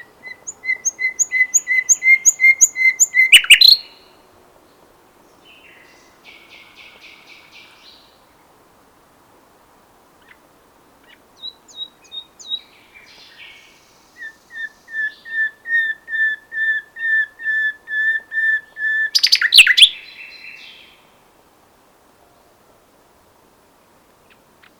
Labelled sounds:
Common Nightingale (Luscinia megarhynchos)
- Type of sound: song